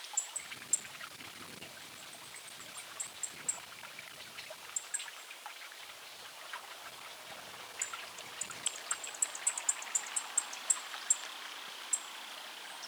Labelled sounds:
Black-crested Warbler (Myiothlypis nigrocristata)